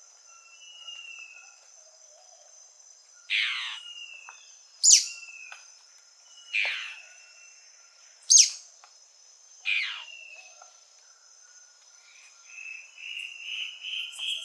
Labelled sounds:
Dusky-throated Antshrike (Thamnomanes ardesiacus)